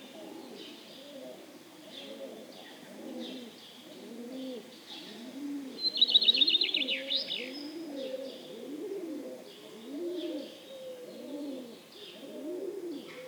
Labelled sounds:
Common Redstart (Phoenicurus phoenicurus)